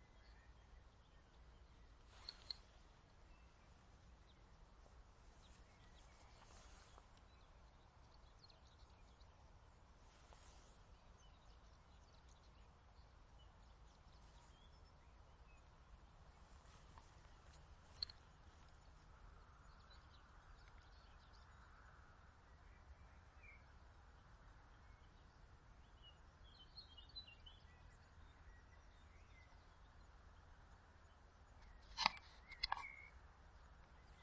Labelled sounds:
Common Whitethroat (Curruca communis)
- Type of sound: song